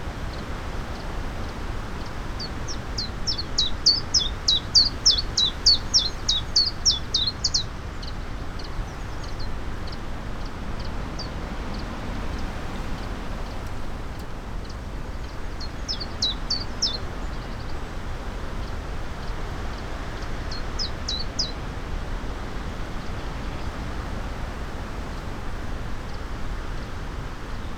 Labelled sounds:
Common Chiffchaff (Phylloscopus collybita)